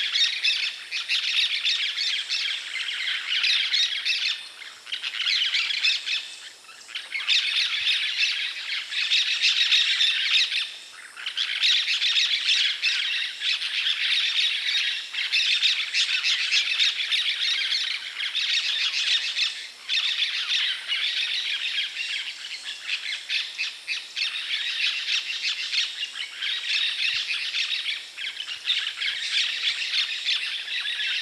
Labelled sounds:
Cobalt-winged Parakeet (Brotogeris cyanoptera)
- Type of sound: perched chorus